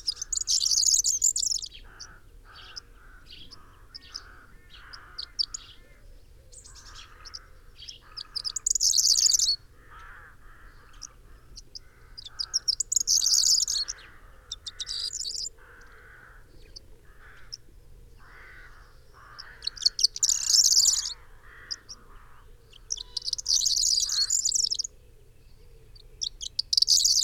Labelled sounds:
Corn Bunting (Emberiza calandra)
- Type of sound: song